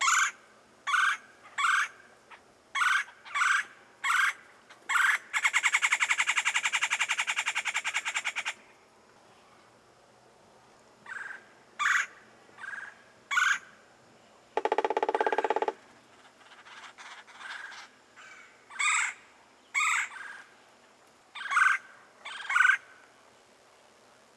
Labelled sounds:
Red-bellied Woodpecker (Melanerpes carolinus)